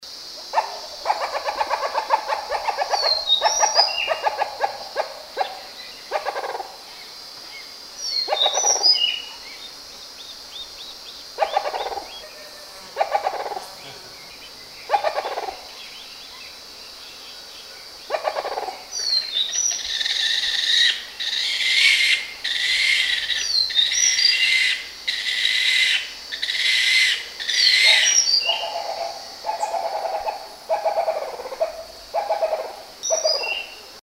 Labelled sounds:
Crested Coua (Coua cristata)
- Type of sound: call
- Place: Berenty Reserve, Toliara Prov., Madagascar
- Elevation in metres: 160
- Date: 2013-12-11 08:30